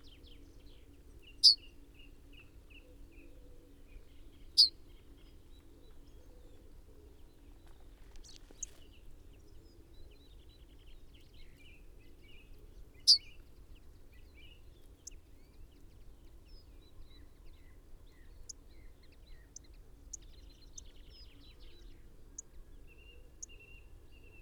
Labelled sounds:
Yellowhammer (Emberiza citrinella)
- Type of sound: call